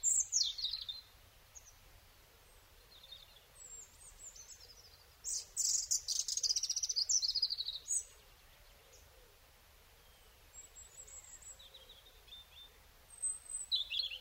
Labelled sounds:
European Robin (Erithacus rubecula)
- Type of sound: song